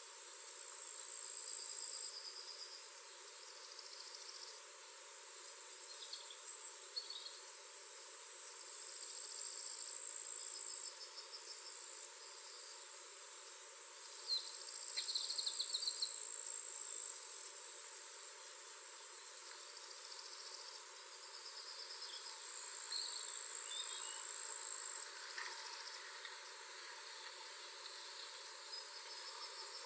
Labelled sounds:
European Robin (Erithacus rubecula)
- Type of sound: song